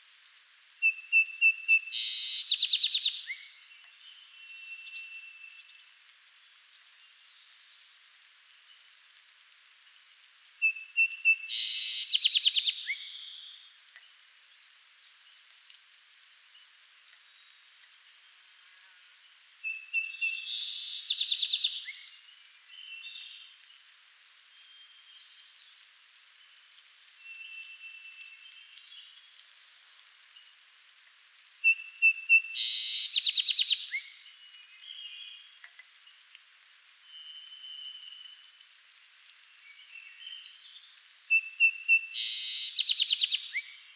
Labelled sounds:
Song Sparrow (Melospiza melodia)
- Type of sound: song